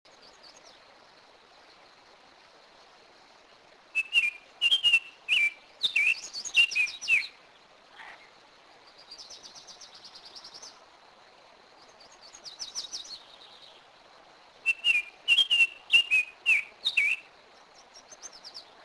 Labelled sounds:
Summer Tanager (Piranga rubra)
- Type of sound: song
- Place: South Campground, Zion NP, Utah, United States
- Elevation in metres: 1225
- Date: 2011-06-17 07:00